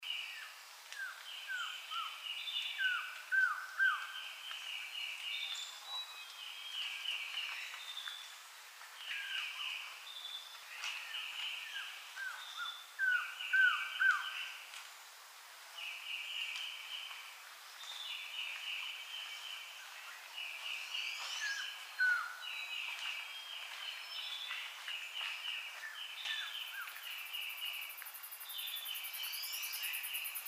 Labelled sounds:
Collared Trogon (Trogon collaris)
- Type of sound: call, song
- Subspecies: puella
- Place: Reserva de la Biosfera Selva el Ocote, Chiapas, Mexico
- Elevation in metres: 800
- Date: 2015-03-20 10:22
- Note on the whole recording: At least four birds, at least two of them males, in close proximity, mostly foraging, but also a couple of chases; the whole recording is fun though messy at times, but very good with much churring after 3:45 and best interactions after 5:40 for several minutes; other folks later said that at least two males and one female